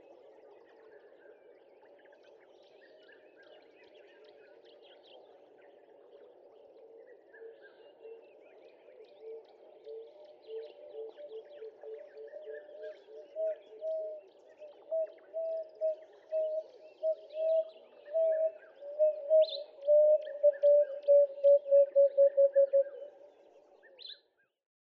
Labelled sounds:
Emerald-spotted Wood Dove (Turtur chalcospilos)
- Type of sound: song